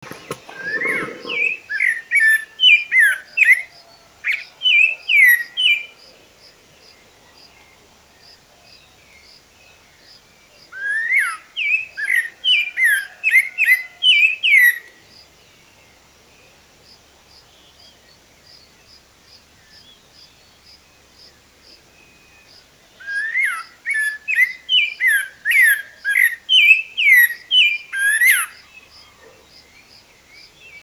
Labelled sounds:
Rufous-bellied Thrush (Turdus rufiventris)
- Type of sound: song
- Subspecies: rufiventris
- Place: Pelotas, Pelotas, Rio Grande do Sul, Brazil
- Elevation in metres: 10
- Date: 2015-11-06 05:50